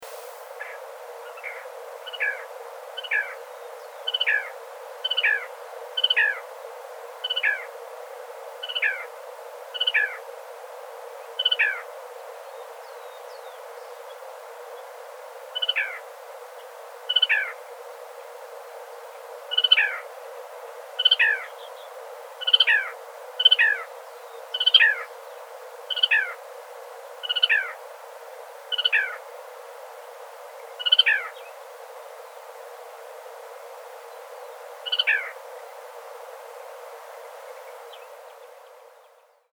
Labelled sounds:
Black Rail (Laterallus jamaicensis)
- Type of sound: song
- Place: Humedal Río Elqui (near La Serena), Elqui Province, Coquimbo, Chile
- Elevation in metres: 0
- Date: 2022-03-27 09:00